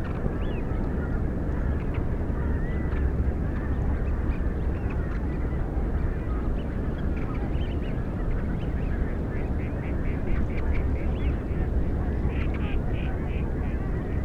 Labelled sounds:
Pink-footed Goose (Anser brachyrhynchus)